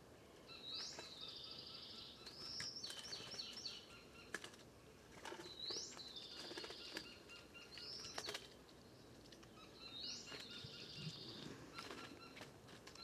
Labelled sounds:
Gila Woodpecker (Melanerpes uropygialis)